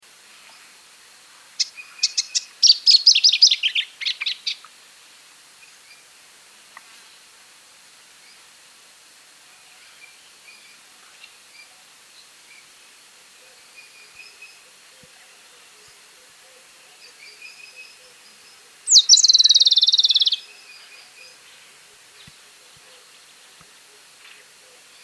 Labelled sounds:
Dusky Sunbird (Cinnyris fuscus)
- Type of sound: song
- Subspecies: fuscus
- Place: Onseepkans, Northern Cape, South Africa
- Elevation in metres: 380
- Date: 2017-09-14